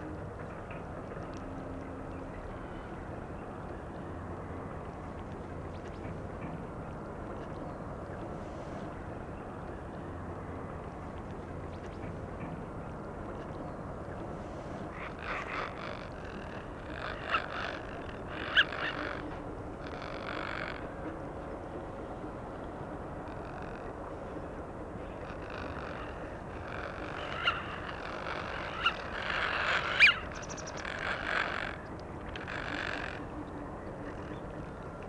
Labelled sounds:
Eurasian Wigeon (Mareca penelope)